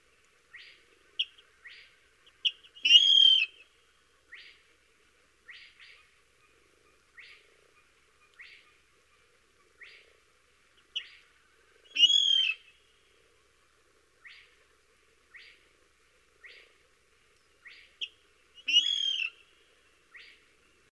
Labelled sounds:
Water Rail (Rallus aquaticus)